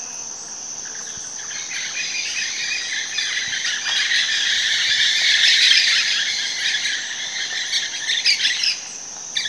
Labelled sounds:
Painted Parakeet (Pyrrhura picta)
- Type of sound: aberrant, song
- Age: adult
- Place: Cabure, Petit, Falcón, Venezuela
- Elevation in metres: 1100
- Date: 2021-02-25 10:00